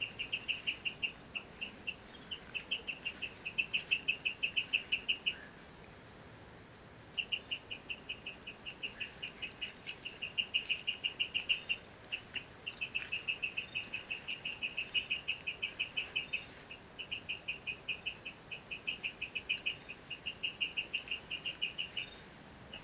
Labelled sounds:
Black-headed Sibia (Heterophasia desgodinsi)